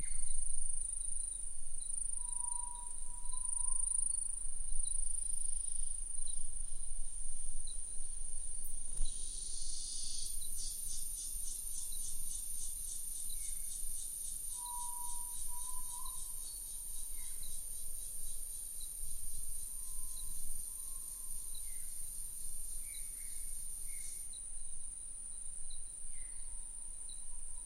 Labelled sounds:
Red-legged Tinamou (Crypturellus erythropus)
- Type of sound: song
- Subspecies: erythropus
- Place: Honey Pond, Karanambu Ranch, Guyana
- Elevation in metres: 100
- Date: 2010-03-19 18:15
- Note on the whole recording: natural vocalization another one is heard distant, bird not seen